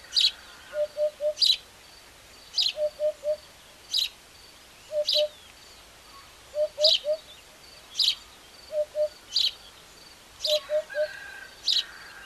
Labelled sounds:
Eurasian Hoopoe (Upupa epops)
- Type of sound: song